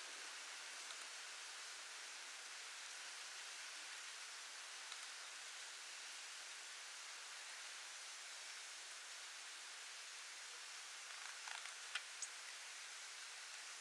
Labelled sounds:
Rusty-browed Warbling Finch (Microspingus erythrophrys)